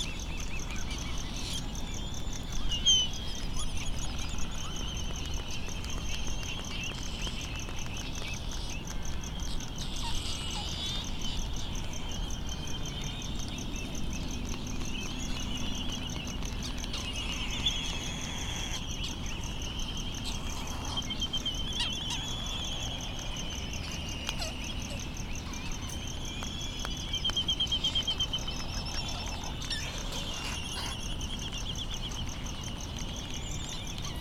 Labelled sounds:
Laysan Albatross (Phoebastria immutabilis)